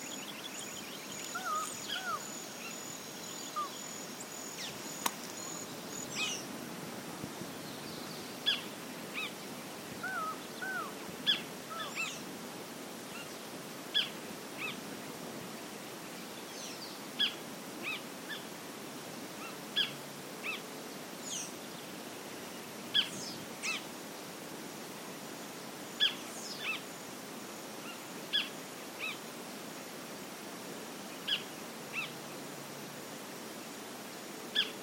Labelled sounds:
Buckley's Forest Falcon (Micrastur buckleyi)
- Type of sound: song